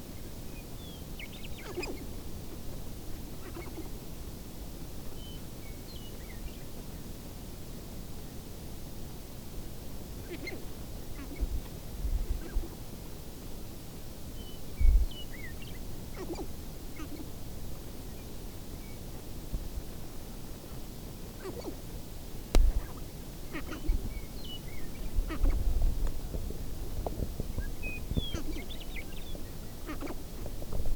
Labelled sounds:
Sharp-tailed Grouse (Tympanuchus phasianellus)